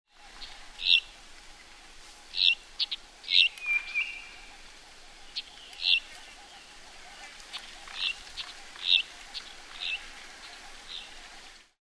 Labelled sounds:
Senegal Batis (Batis senegalensis)